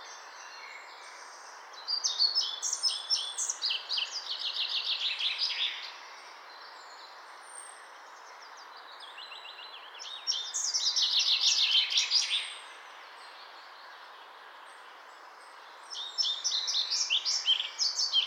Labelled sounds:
European Pied Flycatcher (Ficedula hypoleuca)
- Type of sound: song